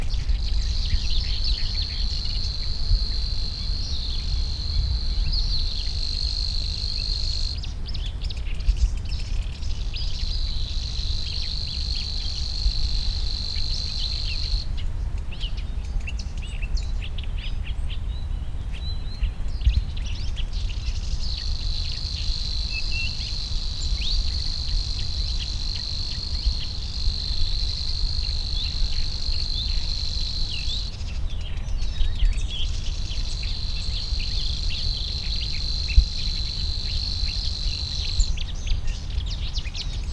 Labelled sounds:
Savi's Warbler (Locustella luscinioides)
- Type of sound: song
- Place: Isola Maria Luigia, Gussola, Cremona, Italy
- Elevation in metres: 25
- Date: 2010-07-27 08:30